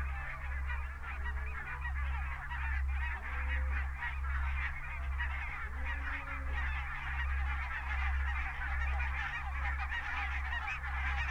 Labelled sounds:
Barnacle Goose (Branta leucopsis)